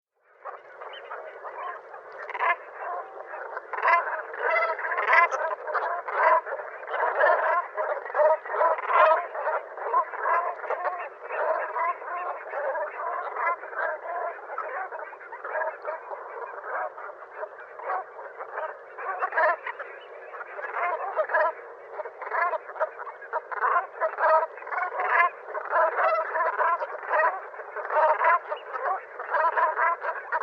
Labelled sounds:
Brant Goose (Branta bernicla)
- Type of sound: call
- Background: Scholekster)
- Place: Lauwersoog, Groningen, Netherlands
- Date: 2008-02-09 09:30
- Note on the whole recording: About 50 birds on the ground